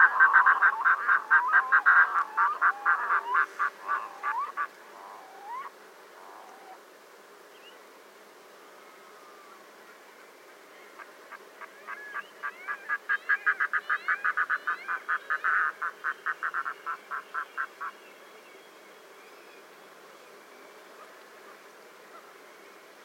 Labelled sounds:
Red-throated Loon (Gavia stellata)